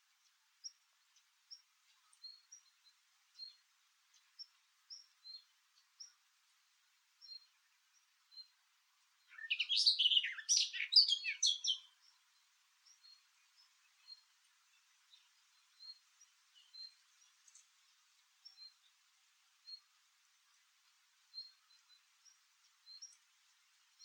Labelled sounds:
Barred Warbler (Curruca nisoria)
- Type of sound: song